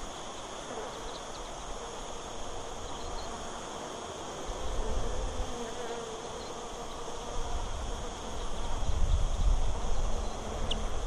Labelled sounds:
Red Crossbill (Loxia curvirostra)